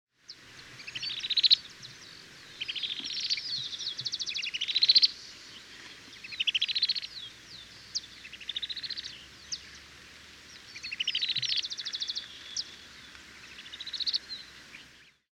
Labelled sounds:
Cordilleran Canastero (Asthenes modesta)
- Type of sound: song
- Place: El Infiernillo pass north of Tafi del Valle, Tucuman, Argentina
- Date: 2013-10-12 09:00